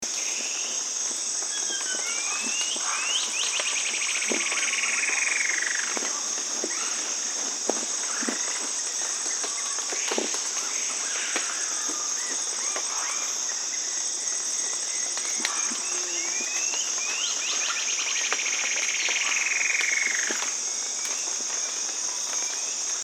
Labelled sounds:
Bluish-slate Antshrike (Thamnomanes schistogynus)
- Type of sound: song
- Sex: male
- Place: Carauari, State of Amazonas, Brazil
- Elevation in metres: 90
- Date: 2015-08-04 08:00